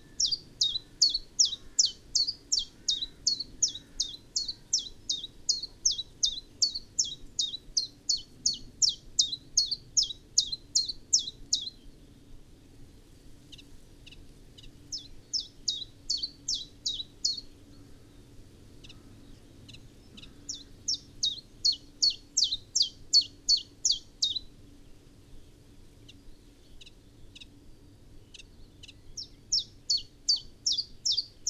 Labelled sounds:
Common Chiffchaff (Phylloscopus collybita)
- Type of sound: song